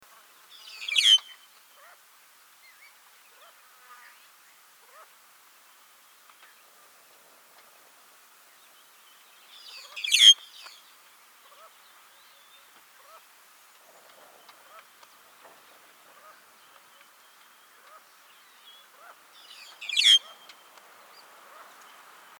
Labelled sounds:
White-headed Buffalo Weaver (Dinemellia dinemelli)
- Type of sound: call
- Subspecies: boehmi
- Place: Tarangire National Park, Tanzania
- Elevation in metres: 1200
- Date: 2017-10-30 08:24